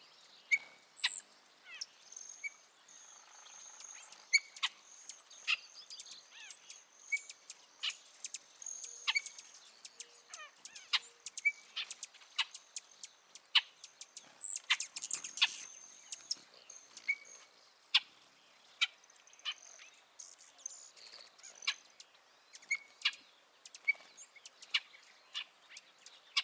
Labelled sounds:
Scott's Oriole (Icterus parisorum)